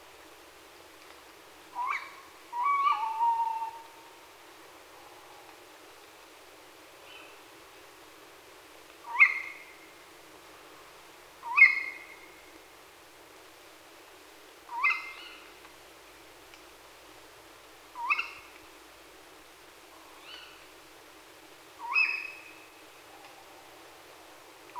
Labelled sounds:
Tawny Owl (Strix aluco)